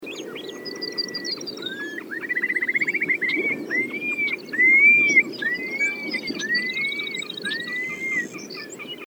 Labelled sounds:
Long-billed Curlew (Numenius americanus)
- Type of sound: song
- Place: Judith Gap, Wheatland County, Montana, United States
- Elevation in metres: 1500
- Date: 2015-06-09 07:23